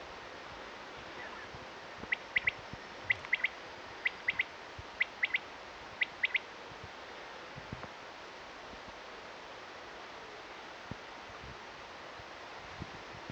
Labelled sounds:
Common Quail (Coturnix coturnix)
- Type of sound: song
- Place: Gedser, Sewage plant and pump station on Søndre Boulvard, Denmark
- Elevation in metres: 5
- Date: 2016-07-31 04:53
- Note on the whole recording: Female, very weak, gives a short "introduction" call, which "triggers" the male to sing. Song from a field of wheat - almost ready for harvesting. Near to wind still for the first time this summer and temp around 19 degree Celsius. High pass and low pass used